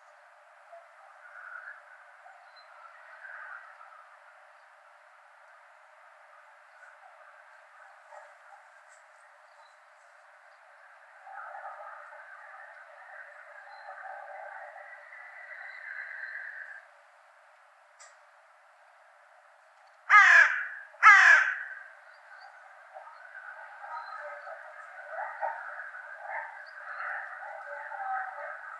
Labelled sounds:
Carrion Crow (Corvus corone)
- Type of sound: call